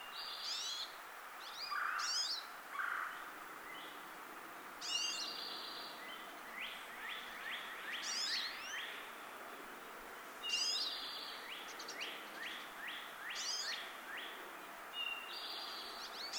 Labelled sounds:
Pine Siskin (Spinus pinus)
- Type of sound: call